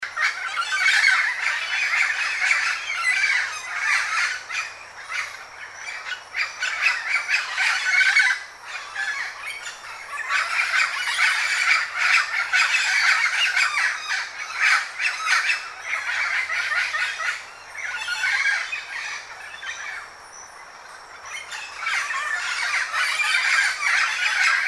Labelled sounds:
Scaly-naped Amazon (Amazona mercenarius)
- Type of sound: call
- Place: Afluente, San Martin, Peru
- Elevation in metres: 1400
- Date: 2011-01-03